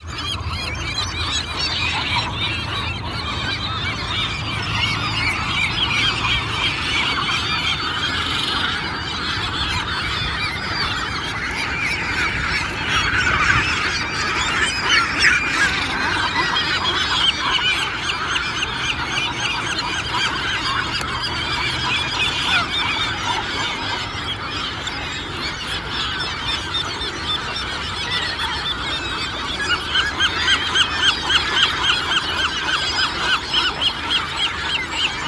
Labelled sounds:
Western Gull (Larus occidentalis)
- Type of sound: call
- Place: Los Angeles, Los Angeles County, California, United States
- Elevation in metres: 80
- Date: 2024-02-24 12:00